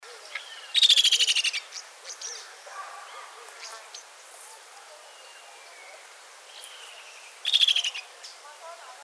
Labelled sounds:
Spectacled Weaver (Ploceus ocularis)
- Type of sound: call
- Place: East Shewa, Oromia, Ethiopia
- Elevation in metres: 1600
- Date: 2015-01-11 17:23
- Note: Single bird hiding in a bush. A second bird calling in the background